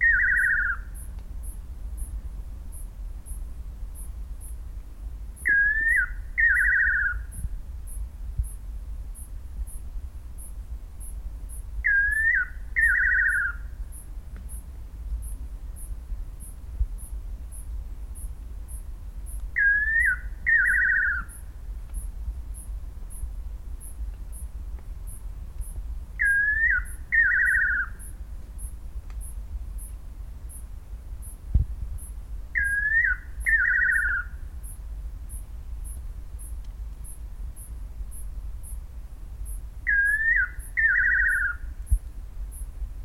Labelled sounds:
Black-shouldered Nightjar (Caprimulgus nigriscapularis)
- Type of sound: song